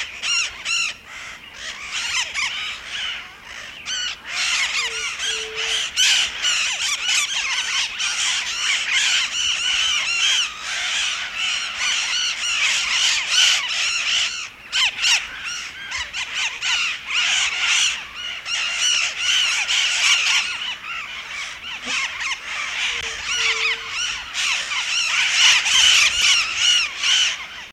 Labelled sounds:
Blue-crowned Parakeet (Thectocercus acuticaudatus)
- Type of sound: flight call